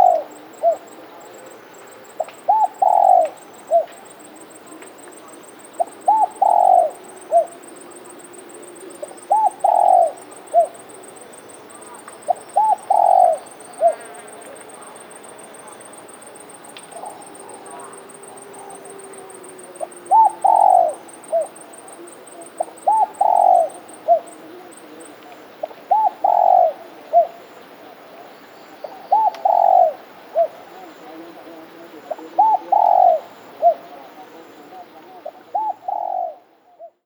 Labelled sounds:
Spotted Dove (Spilopelia chinensis)
- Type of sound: song